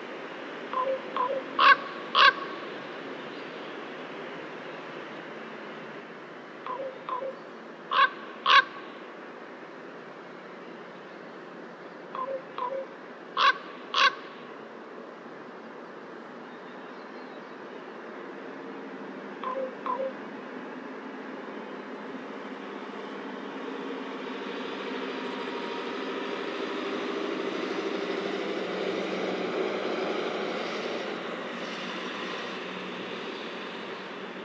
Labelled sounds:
Northern Raven (Corvus corax)
- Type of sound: call